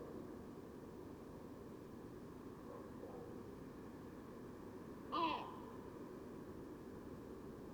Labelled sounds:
Eurasian Bittern (Botaurus stellaris)
- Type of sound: nocturnal flight call
- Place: Leno, Provincia di Brescia, Lombardia, Italy
- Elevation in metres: 70
- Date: 2023-11-27 00:30